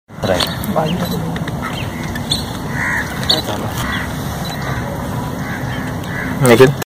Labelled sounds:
Long-billed Dowitcher (Limnodromus scolopaceus)
- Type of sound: alarm call, call
- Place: Mumbai, Mumbai Suburban, Maharashtra, India
- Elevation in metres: 0
- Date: 2017-01-21 06:00
- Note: Bird was feeding with Black winged stilts and Redshank this is first record for Mumbai city and Maharashtra Indian state